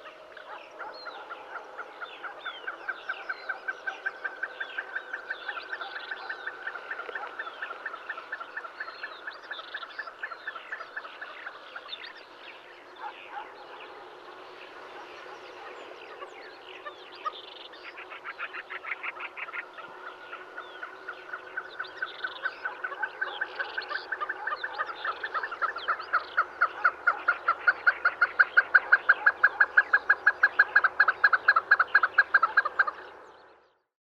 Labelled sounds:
Przevalski's Partridge (Alectoris magna)
- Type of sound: song